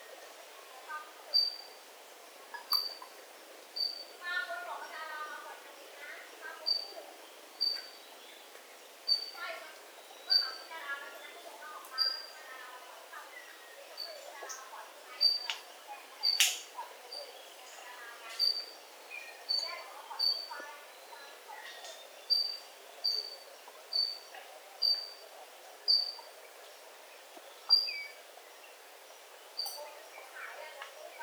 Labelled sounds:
Sakhalin Leaf Warbler (Phylloscopus borealoides)
- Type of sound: call
- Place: Khok Kham, Mueang Samut Sakhon District, Samut Sakhon, Thailand
- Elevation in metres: 0
- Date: 2024-03-27 15:01